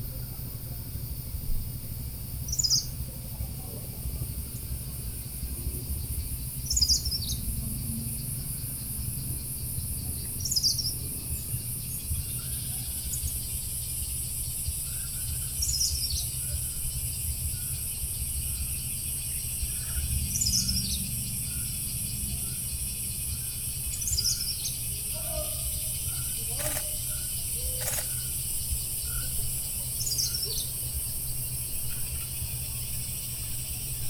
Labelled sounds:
Mountain Leaf Warbler (Phylloscopus trivirgatus)
- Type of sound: song